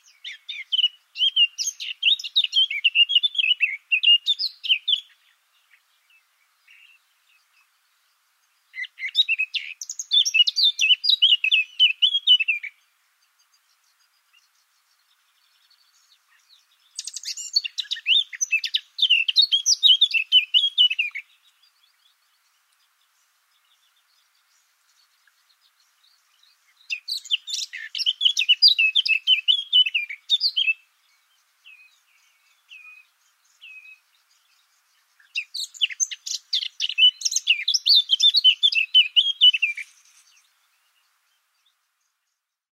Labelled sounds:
Eurasian Blackcap (Sylvia atricapilla)
- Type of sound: song